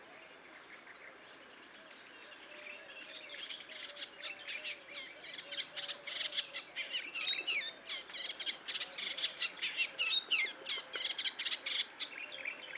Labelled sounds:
Eastern Olivaceous Warbler (Iduna pallida)
- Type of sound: song